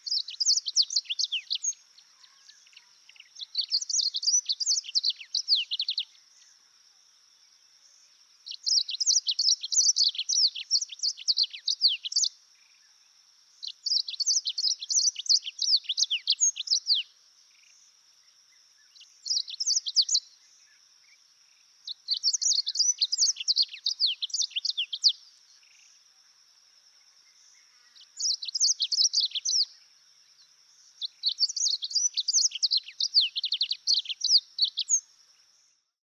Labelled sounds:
Reichenow's Seedeater (Crithagra reichenowi)
- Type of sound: song